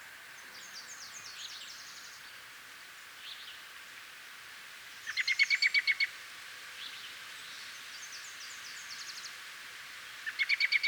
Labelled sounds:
American Robin (Turdus migratorius)
- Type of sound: call